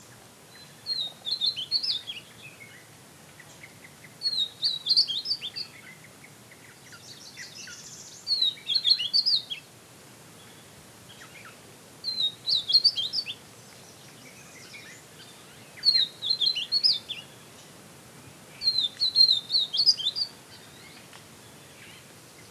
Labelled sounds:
Blue Bunting (Cyanocompsa parellina)
- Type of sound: song
- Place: Playa de Oro Road, Colima, Mexico
- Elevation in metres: 0
- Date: 2002-03-28 11:00
- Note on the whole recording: ID certainty 100%. (Archiv. tape 143 side B track 4 seq. B)